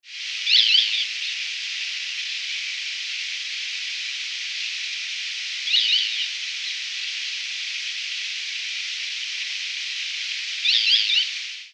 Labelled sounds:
Boat-billed Flycatcher (Megarynchus pitangua)
- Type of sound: song
- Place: Establecimiento Los Picasos, Tres Marias, Formosa, Argentina
- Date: 2005-12-01